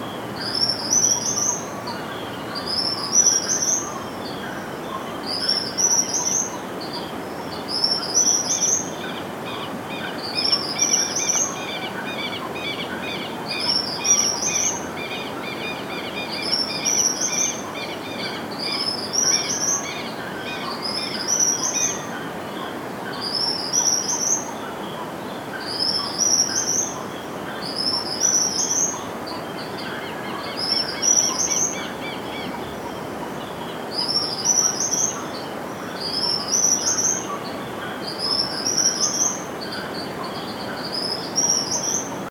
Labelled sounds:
Tropical Kingbird (Tyrannus melancholicus)
- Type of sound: dawn song